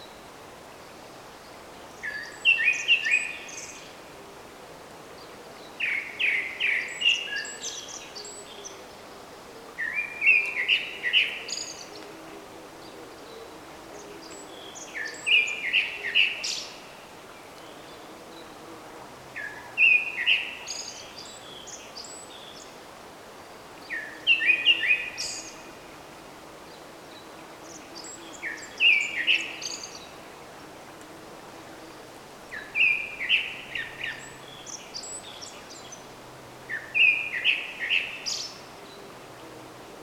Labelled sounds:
Grey-backed Thrush (Turdus hortulorum)
- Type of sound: song